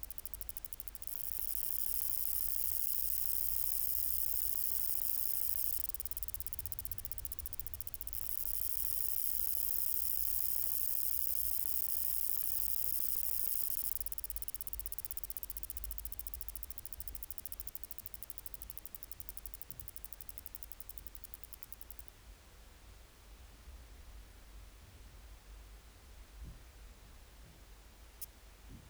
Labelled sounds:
Eurasian meadow katydid (Conocephalus dorsalis)
- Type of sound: calling song